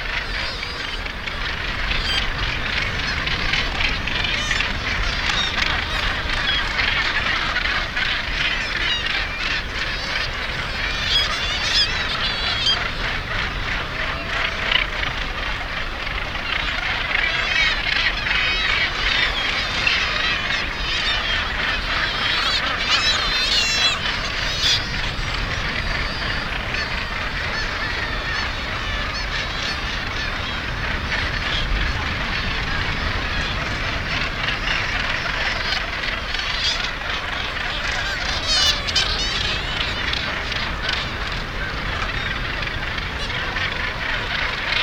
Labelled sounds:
Northern Gannet (Morus bassanus)